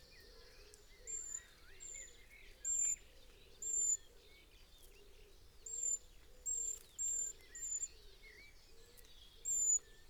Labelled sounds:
Eurasian Treecreeper (Certhia familiaris)
- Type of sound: call